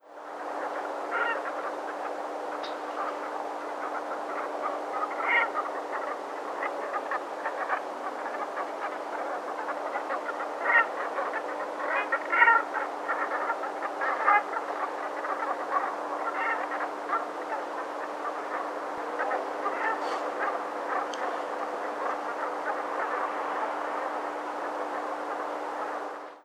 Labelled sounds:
Brant Goose (Branta bernicla)
- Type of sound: nocturnal flight call
- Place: Tartu, Tartu City, Tartu maakond, Estonia
- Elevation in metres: 70
- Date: 2021-09-15 21:30
- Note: HPF LPF NR